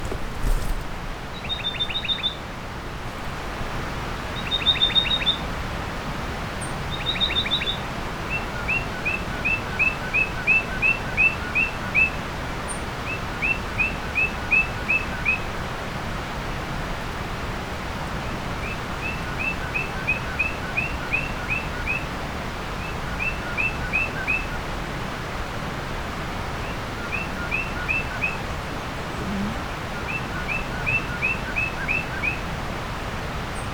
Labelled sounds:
Fulvous Wren (Cinnycerthia fulva)
- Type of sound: song
- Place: Chakone, La Paz, BO, Bolivia
- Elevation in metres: 3000
- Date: 2006-04-10 07:27
- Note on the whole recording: Habitat: Secondary cloudforest/river edge. Weather: Cold, variable, overcast. Perch height: ?m. Distance to observer: 12m. Id-ed by: Voice. Sex of main vocalizer: ?. Number vocalizing: 1